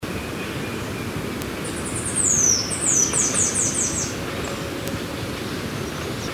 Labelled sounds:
Montane Woodcreeper (Lepidocolaptes lacrymiger)
- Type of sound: song
- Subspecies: aequatorialis
- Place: Loja: between Utuana and Sozoranga, Ecuador
- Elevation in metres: 1750
- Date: 1991-02-06 14:30